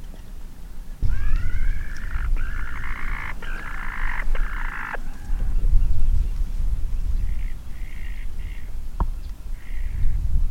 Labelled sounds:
Black Rail (Laterallus jamaicensis)
- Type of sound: call